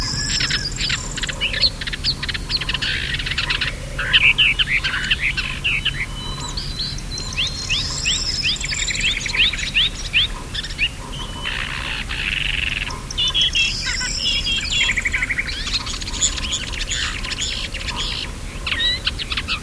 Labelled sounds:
Woodchat Shrike (Lanius senator)
- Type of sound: song
- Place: Sidi Yahya, Morocco
- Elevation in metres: 400
- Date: 2012-04-26 06:00